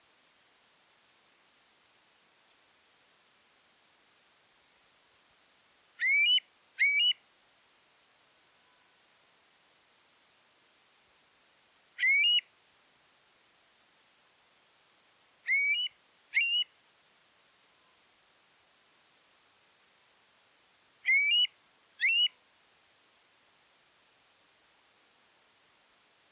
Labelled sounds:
Long-billed Curlew (Numenius americanus)
- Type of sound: call
- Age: adult
- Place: Rat Farm, Shasta County, California, United States
- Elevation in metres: 1000
- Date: 2020-06-25 10:30
- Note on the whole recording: ATR 6550 mic Tascam DR-05 Audacity